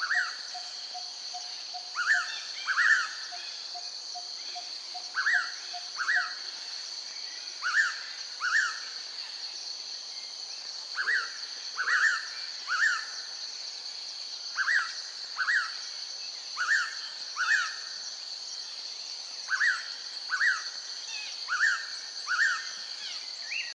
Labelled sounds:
Blue-winged Pitta (Pitta moluccensis)
- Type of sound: song